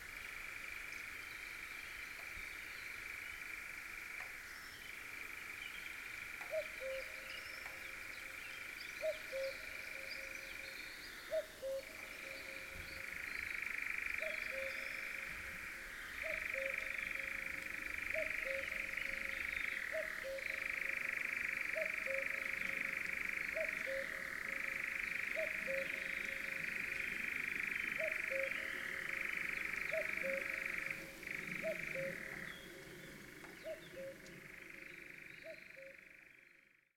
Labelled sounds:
Common Cuckoo (Cuculus canorus)
- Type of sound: song